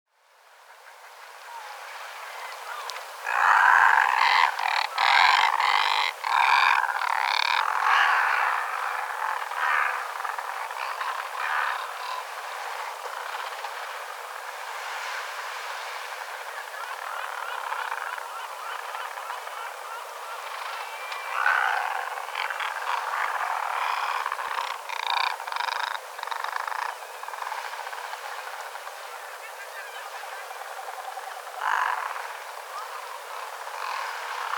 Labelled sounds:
Razorbill (Alca torda)
- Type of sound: calling club, chick calling, just fledged chick in surf
- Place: Skomer, close to Tom's House., United Kingdom
- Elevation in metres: 0
- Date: 1983-04-28
- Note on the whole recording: from:"Some Skomer sounds", 2004, Rombout de Wijs. In 1982 and 1983 I was a research assistant on Skomer Island for counting, observing and ringing seabirds. In my spare time I made many pictures and also recoded sounds of several birds. The main purpose was to document the state of island life at that time, also enabling me to relive my stay (to some extent) in later years. Sound recordings were made with rather primitive means, two simple microphones mounted in the "focal point" of a plastic umbrella (used as a reflector), a Sony TCS-310 stereo cassette recorder and simple headphones. Only recently I decided to make them better available and therefore digitized them. From 3.5 hours of sounds I extracted this selection for audio cd